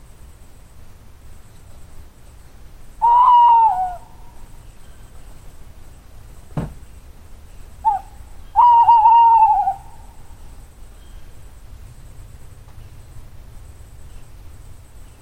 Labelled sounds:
Tawny Owl (Strix aluco)
- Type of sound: song